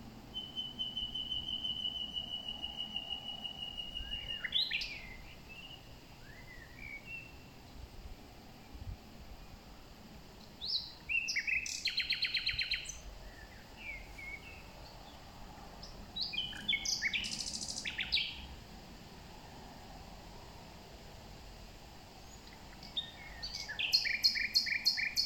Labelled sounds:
Common Nightingale (Luscinia megarhynchos)
- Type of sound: song